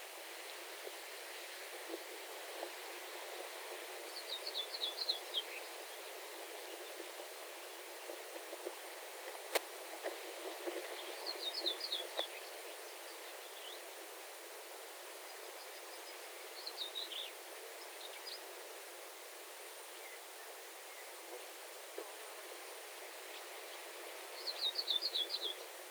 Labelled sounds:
Common Whitethroat (Curruca communis)